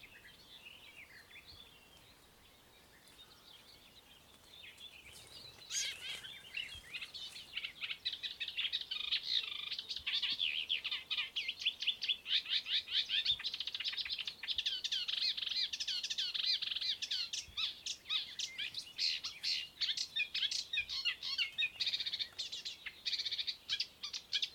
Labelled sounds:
Marsh Warbler (Acrocephalus palustris)
- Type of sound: song